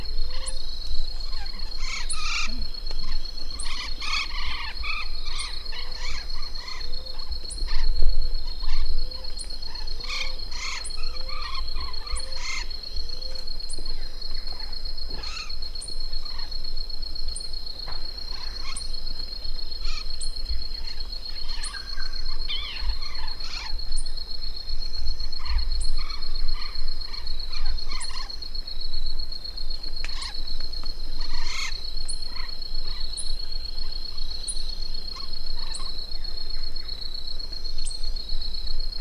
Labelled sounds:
Golden Parakeet (Guaruba guarouba)
- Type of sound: call
- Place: Reserva Biologica do Gurupi, Brazil
- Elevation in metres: 190
- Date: 2013-07-07 06:30
- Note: Flock of 6 birds perched ~25m high in a dead tree over capoeira. One individual was in a cavity in the tree